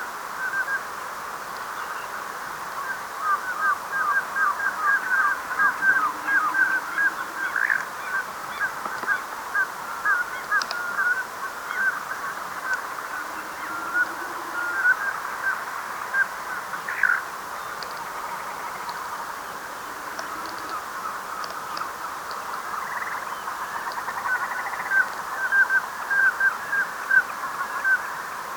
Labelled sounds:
Common Scoter (Melanitta nigra)
- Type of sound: song